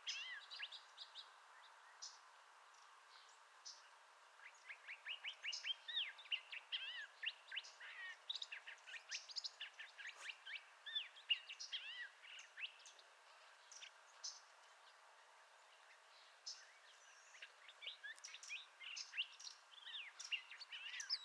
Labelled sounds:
Curve-billed Thrasher (Toxostoma curvirostre)
- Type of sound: song